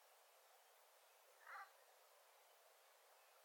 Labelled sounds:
Brant Goose (Branta bernicla)
- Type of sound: call, flight call
- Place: Augan, Morbihan, Bretagne, France
- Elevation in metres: 90
- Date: 2018-10-15 00:00
- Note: • Flight over little town in night • just one call • low frequences <500HZ filter